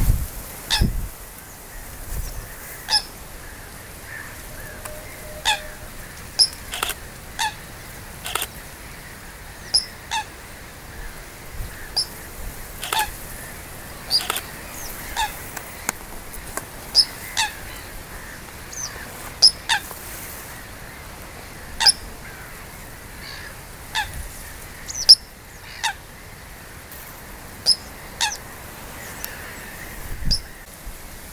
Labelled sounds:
Eurasian Coot (Fulica atra)